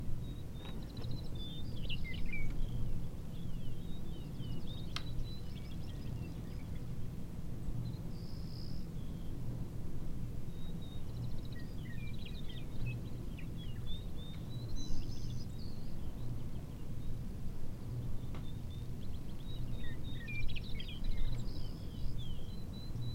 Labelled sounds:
Vesper Sparrow (Pooecetes gramineus)
- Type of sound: song
- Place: Kevin Rim, Toole County, Montana, United States
- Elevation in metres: 1200
- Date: 2015-05-04 08:25